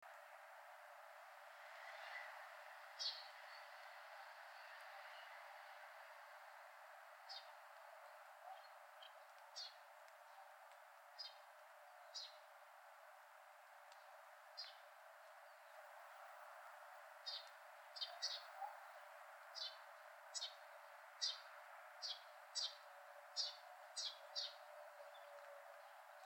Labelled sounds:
Eurasian Tree Sparrow (Passer montanus)
- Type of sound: call
- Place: Bobingen / Schwettinger -in Bayern, Germany
- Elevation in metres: 516
- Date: 2020-01-04 10:30